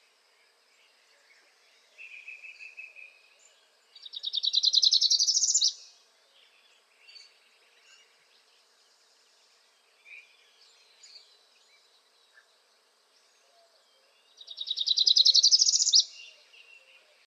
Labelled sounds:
Tropical Parula (Setophaga pitiayumi)
- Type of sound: song